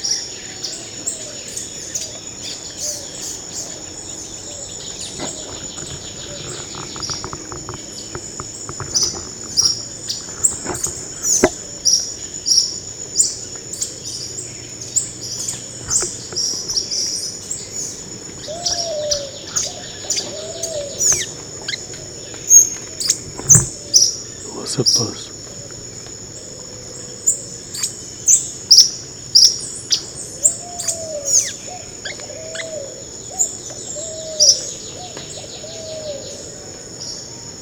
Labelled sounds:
Scaly-breasted Hummingbird (Phaeochroa cuvierii)
- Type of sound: song